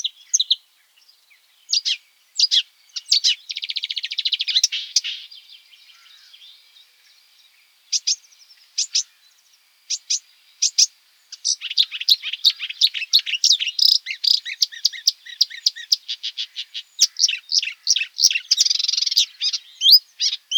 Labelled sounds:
Marsh Warbler (Acrocephalus palustris)
- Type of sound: song